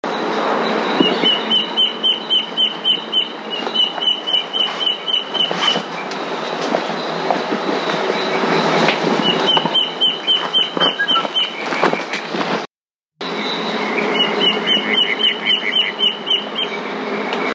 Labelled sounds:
Rufous-breasted Antpitta (Grallaricula leymebambae)
- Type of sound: song
- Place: ECOAN Lodge, Abra Patricia, San Martin, Peru
- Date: 1998-08-26